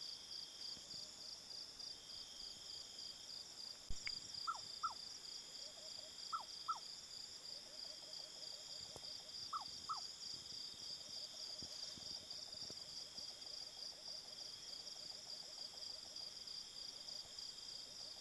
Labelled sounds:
Nubian Nightjar (Caprimulgus nubicus)
- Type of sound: song